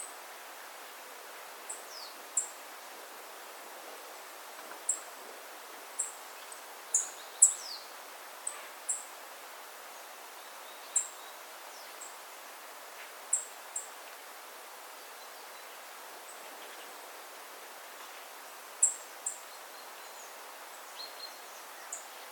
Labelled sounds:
Song Thrush (Turdus philomelos)
- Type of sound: call